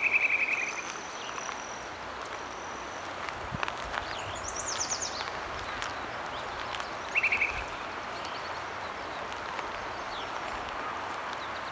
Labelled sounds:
Yellow-breasted Chat (Icteria virens)
- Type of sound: song